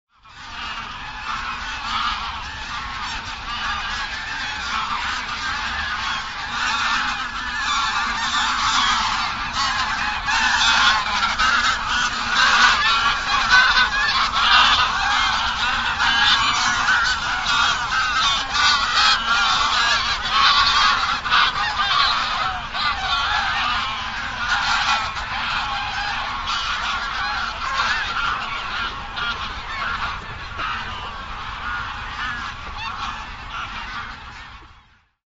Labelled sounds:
Greylag Goose (Anser anser)
- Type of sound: flight call
- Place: Gülpe, Brandenburg, Germany
- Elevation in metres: 24
- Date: 2008-07-27 21:30